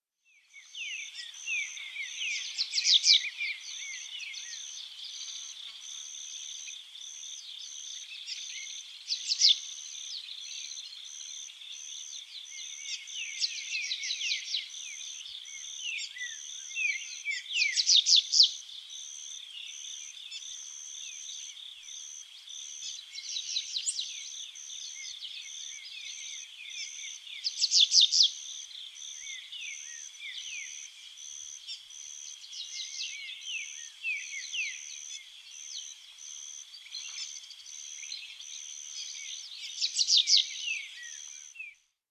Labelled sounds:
Drab Seedeater (Sporophila simplex)
- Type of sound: song
- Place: Chirinos road, Cajamarca, Peru
- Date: 2007-12-27 08:10
- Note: ID certainty 100%. (Archiv. tape 522 side A track 147 seq. A)